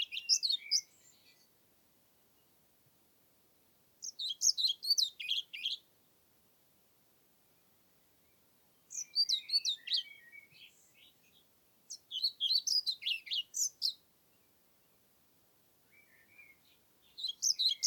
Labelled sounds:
European Pied Flycatcher (Ficedula hypoleuca)
- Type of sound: song